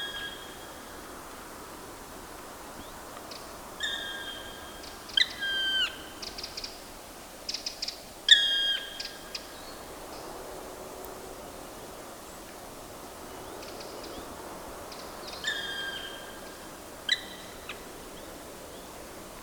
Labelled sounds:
Black Woodpecker (Dryocopus martius)